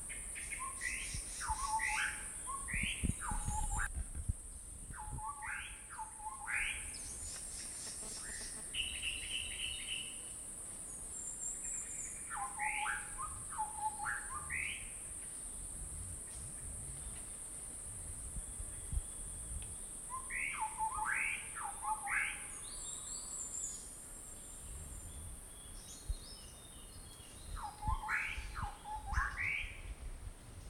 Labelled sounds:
Javan Scimitar Babbler (Pomatorhinus montanus)
- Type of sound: song